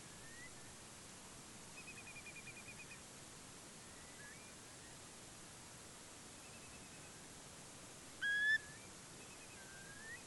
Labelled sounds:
Eurasian Curlew (Numenius arquata)
- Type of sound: nocturnal flight call